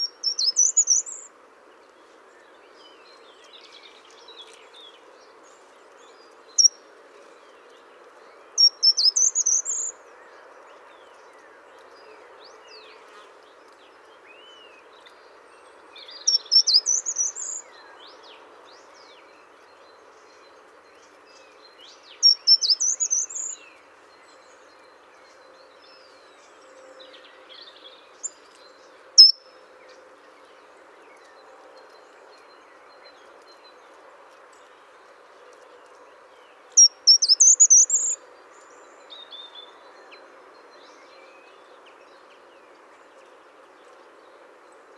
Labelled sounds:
Short-toed Treecreeper (Certhia brachydactyla)